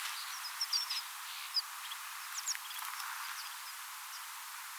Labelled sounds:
Horned Lark (Eremophila alpestris)
- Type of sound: flight call
- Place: Sandy Hook, Monmouth Co., NJ, United States
- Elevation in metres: 0
- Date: 2021-12-10 09:00